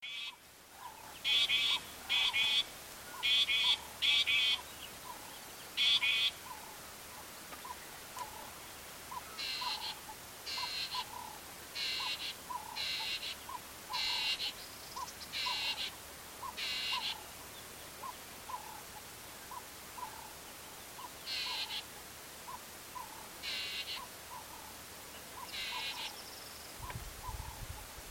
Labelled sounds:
Southern Fiscal (Lanius collaris)
- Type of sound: song
- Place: Graaff-Reinet Airfield (near Graaff-Reinet), Western District, Eastern Cape, South Africa
- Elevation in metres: 800
- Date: 2019-09-20 08:00